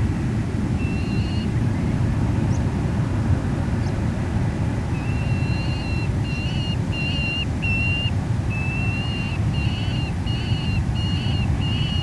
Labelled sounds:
Peregrine Falcon (Falco peregrinus)
- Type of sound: flight call